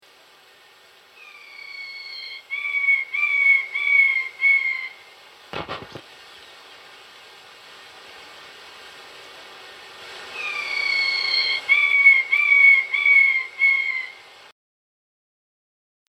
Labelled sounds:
Grey-sided Laughingthrush (Pterorhinus caerulatus)
- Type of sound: call, song
- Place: Meghalaya, India